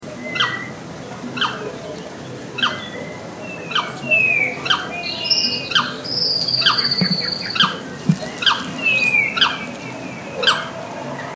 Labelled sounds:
Limpkin (Aramus guarauna)
- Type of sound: call
- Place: Coatetelco, Miacatlán, Morelos, Mexico
- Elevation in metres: 950
- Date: 2018-03-04 18:29